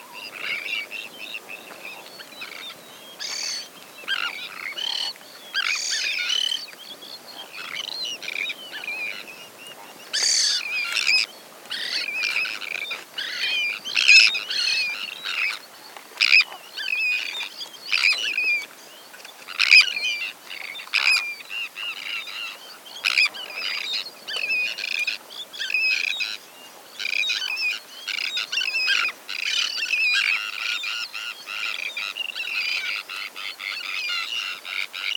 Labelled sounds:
Sandwich Tern (Thalasseus sandvicensis)
- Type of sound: alarm call, call, flight call
- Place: Saintes-Maries-de-la-Mer, Bouches-du-Rhône, Provence-Alpes-Côte d'Azur, France
- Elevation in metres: 0
- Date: 2017-08-15 07:00